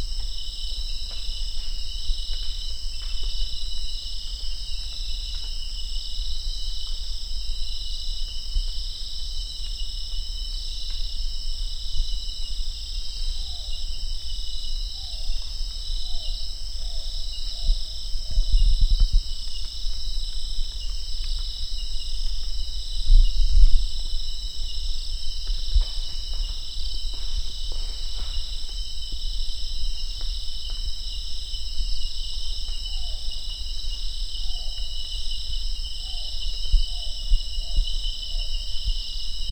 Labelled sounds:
Sjöstedt's Barred Owlet (Glaucidium sjostedti)